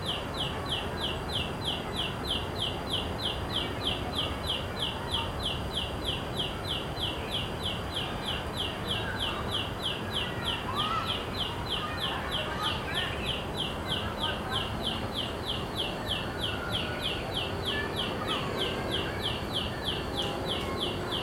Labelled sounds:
Little Spiderhunter (Arachnothera longirostra)
- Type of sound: song
- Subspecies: prillwitzi
- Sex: male
- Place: Bogor Botanical Gardens, Bogor, West Java, Indonesia
- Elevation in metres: 280
- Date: 2014-07-30 11:00